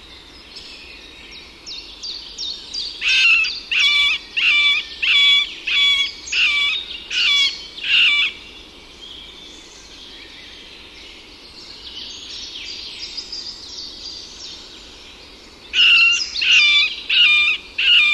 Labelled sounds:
Middle Spotted Woodpecker (Dendrocoptes medius)